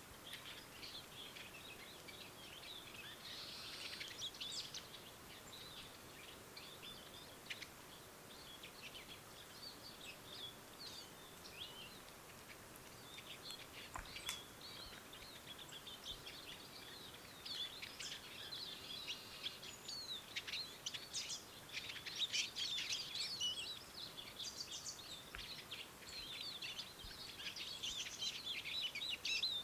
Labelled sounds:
Eurasian Siskin (Spinus spinus)
- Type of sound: call